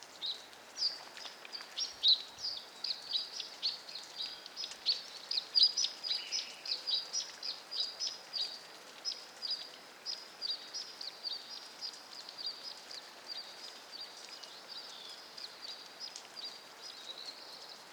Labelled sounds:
White-winged Snowfinch (Montifringilla nivalis)
- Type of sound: song
- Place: Le Reposoir, Haute-Savoie, Auvergne-Rhône-Alpes, France
- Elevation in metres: 1900
- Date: 2020-06-11 07:00